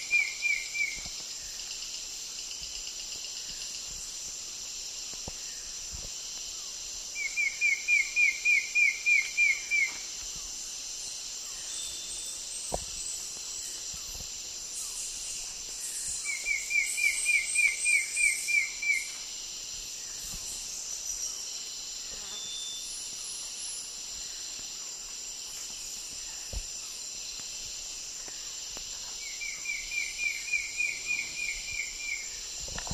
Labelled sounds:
Black-headed Antbird (Percnostola rufifrons)
- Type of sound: song